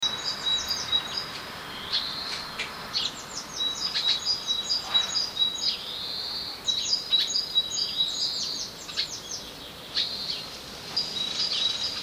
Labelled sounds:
Great Tit (Parus major)
- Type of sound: song
- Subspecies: major
- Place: Parentis-en-Born, Landes forest, Aquitaine, France
- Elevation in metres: 40
- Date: 2013-04-13 13:00
- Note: Not modified recording. Cherry-laurel hedgerow. Bird flying away